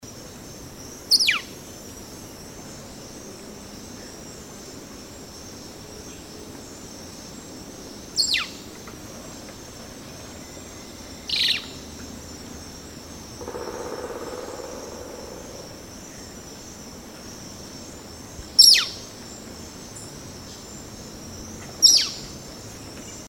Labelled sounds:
Social Flycatcher (Myiozetetes similis)
- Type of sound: song
- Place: Esmeraldas: Cerro Mutile, San Mateo 260 m, Ecuador
- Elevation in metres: 260
- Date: 2019-04-13 18:11